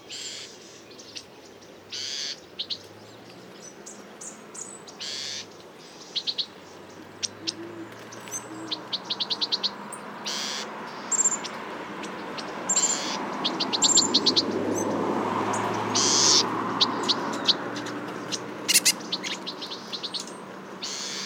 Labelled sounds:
Bewick's Wren (Thryomanes bewickii)
- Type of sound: call